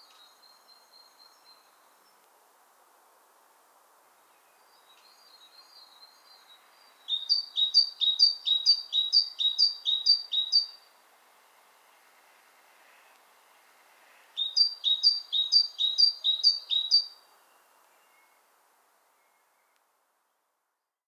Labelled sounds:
Great Tit (Parus major)
- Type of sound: song